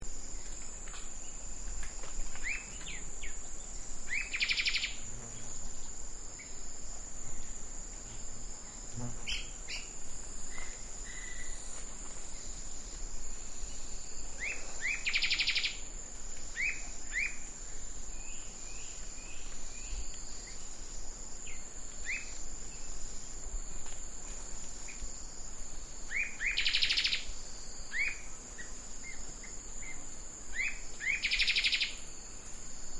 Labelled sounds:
Bluish-slate Antshrike (Thamnomanes schistogynus)
- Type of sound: call
- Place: Manu Learning Center, Madre de Dios, Peru
- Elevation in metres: 500
- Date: 2011-06-07 10:45
- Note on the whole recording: rapid-fire calls and whirrp? notes